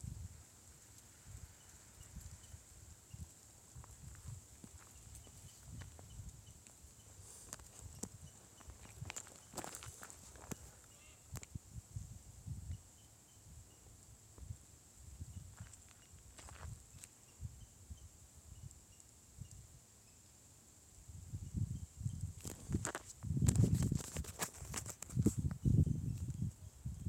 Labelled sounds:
Water Rail (Rallus aquaticus)